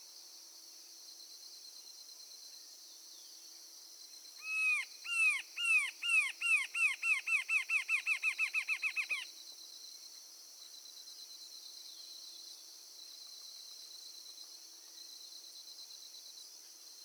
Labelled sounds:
Rufous-capped Antshrike (Thamnophilus ruficapillus)
- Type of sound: song